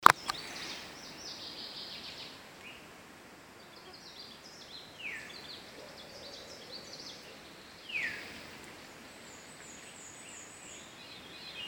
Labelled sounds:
Canada Warbler (Cardellina canadensis)
- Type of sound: song
- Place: Carlisle Swamp, Estabrook Woods, Middlesex County, Massachusetts, United States
- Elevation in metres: 60
- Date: 2015-06-22 10:00
- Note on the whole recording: During survey for Canada Warbler territories in Carlisle Swamp, Estabrook Woods, Concord, MA, June 22, 2015. CAWA here is one of three, and the southmost individual. Recorded within the swamp, standing in water within dense understory with view only of some sky